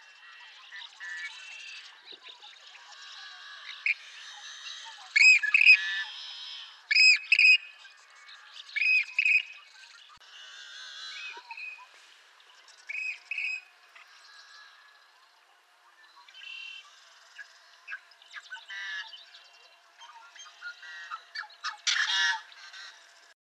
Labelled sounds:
Western Grebe (Aechmophorus occidentalis)
- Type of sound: call